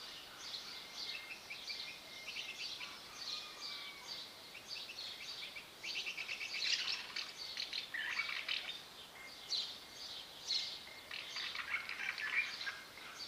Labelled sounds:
Common House Martin (Delichon urbicum)
- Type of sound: song